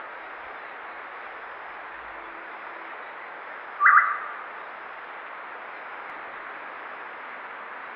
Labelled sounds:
Black-capped Tinamou (Crypturellus atrocapillus)
- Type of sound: call
- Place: Extrema, Bolivia
- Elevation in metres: 260
- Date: 2021-10-15 17:18
- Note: Riverine/gallery forest nearly all large trees have disappeared last two years but Black-capped Tinamous are still there!